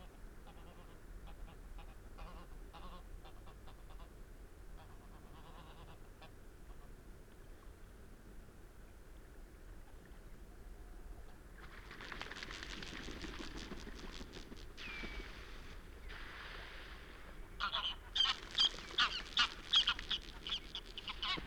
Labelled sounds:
Greylag Goose (Anser anser)